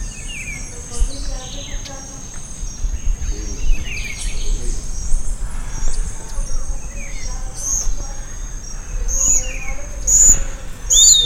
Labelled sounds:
Piratic Flycatcher (Legatus leucophaius)
- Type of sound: call